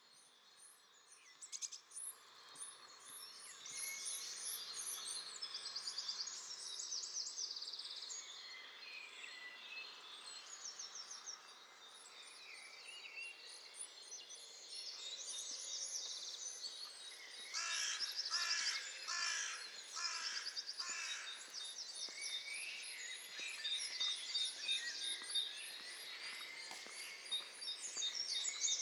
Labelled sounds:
Eurasian Blue Tit (Cyanistes caeruleus)
- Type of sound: alarm call, call, mouse call
- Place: Ville-d'Avray, Hauts-de-Seine, Île-de-France, France
- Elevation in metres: 130
- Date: 2020-03-20 06:30